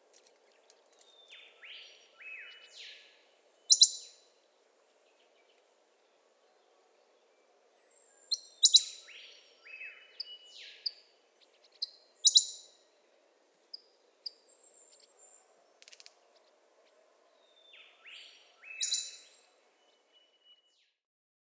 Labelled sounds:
Crescent Honeyeater (Phylidonyris pyrrhopterus)